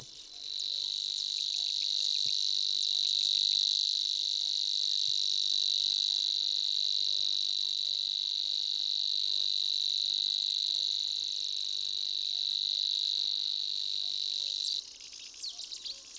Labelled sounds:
Savi's Warbler (Locustella luscinioides)
- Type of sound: song
- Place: Observatoire de la Réserve Naturelle de l'Estuaire de la Seine (near Gonfreville-l'Orcher), Seine-Maritime, Normandie, France
- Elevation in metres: 10
- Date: 2022-04-26 06:34